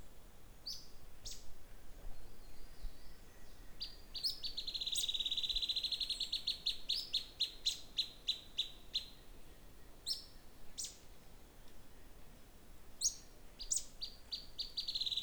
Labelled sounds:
Lesser Woodcreeper (Xiphorhynchus fuscus)